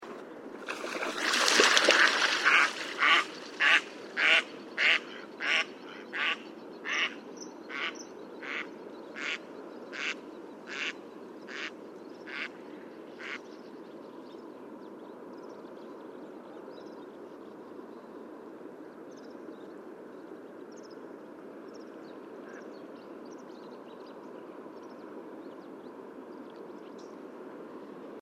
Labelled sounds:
Mallard (Anas platyrhynchos)
- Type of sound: call
- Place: Aiguamolls de l'Empordà, Alt Empordà, Catalunya, Spain
- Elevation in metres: 0
- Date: 2018-09-10 09:00
- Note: Call when flushed. Two individuals